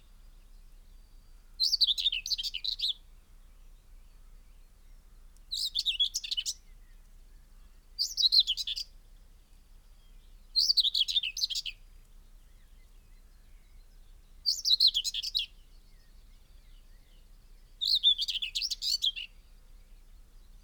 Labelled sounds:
Common Whitethroat (Curruca communis)
- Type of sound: song